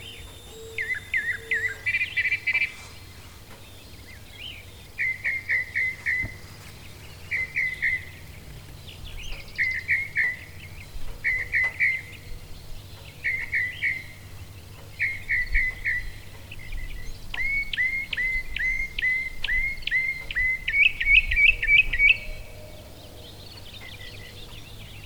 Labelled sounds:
Northern Mockingbird (Mimus polyglottos)
- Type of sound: song
- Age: adult
- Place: CR 93.9, Las Animas Cty, Colorado, United States
- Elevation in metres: 1700
- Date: 2018-06-21 09:00